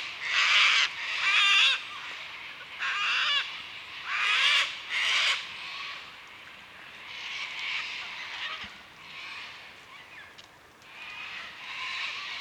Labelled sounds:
Sulphur-crested Cockatoo (Cacatua galerita)